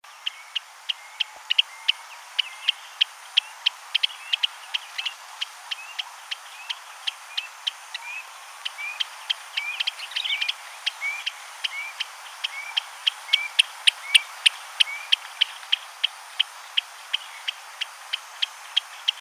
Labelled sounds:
Striated Grassbird (Megalurus palustris)
- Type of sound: call
- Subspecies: palustris
- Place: Gunung Halimun National Park, Java, Indonesia
- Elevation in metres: 1000
- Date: 2009-06-05
- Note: Calling from the top of a small tree in a tea plantation